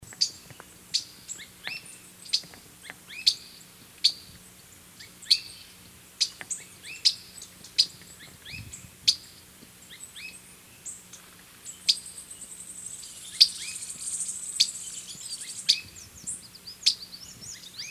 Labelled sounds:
Streaked Tuftedcheek (Pseudocolaptes boissonneautii)
- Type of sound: call, song
- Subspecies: oberholseri
- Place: Loja: Cerro Acanamá, Ecuador
- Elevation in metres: 3100
- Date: 1992-11-06 06:32